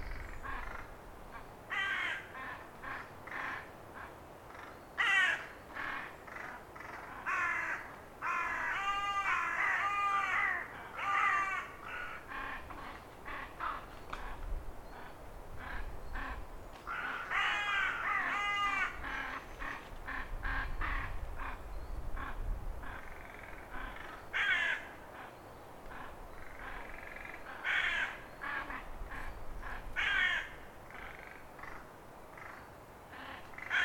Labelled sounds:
Hooded Crow (Corvus cornix)